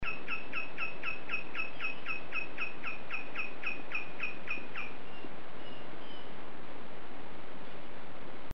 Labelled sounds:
Blackish Tapaculo (Scytalopus latrans)
- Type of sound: song
- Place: Cundinamarca ( Guayabetal), Colombia
- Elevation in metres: 2100
- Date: 2008-04-10 09:10